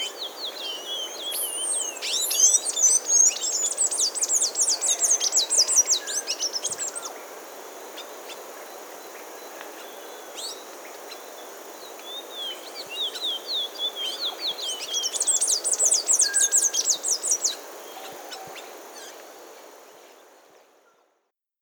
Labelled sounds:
Palm Tanager (Thraupis palmarum)
- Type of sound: song
- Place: Nuevo Mundo, Resguardo Indígena Jardín de la Sierra, Orito, Putumayo, Colombia
- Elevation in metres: 1200
- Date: 2019-01-03 09:00